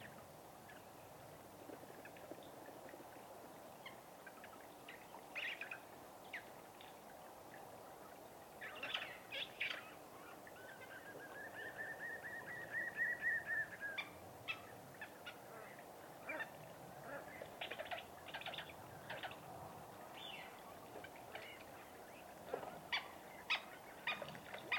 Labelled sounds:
Black-tailed Godwit (Limosa limosa)
- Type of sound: call